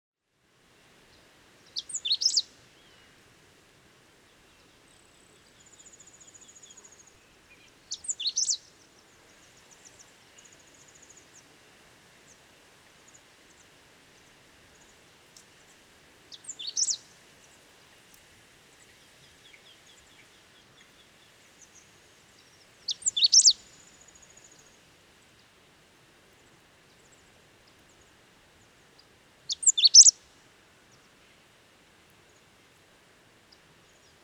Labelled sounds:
Tytler's Leaf Warbler (Phylloscopus tytleri)
- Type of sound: song
- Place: Lokat Bangus (Little Bangus Valley), Jammu and Kashmir, India
- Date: 2019-06-27 15:38